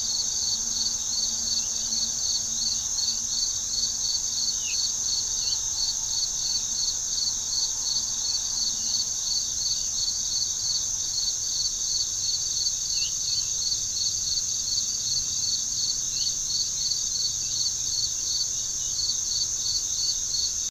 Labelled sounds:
Veery (Catharus fuscescens)
- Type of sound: nocturnal flight call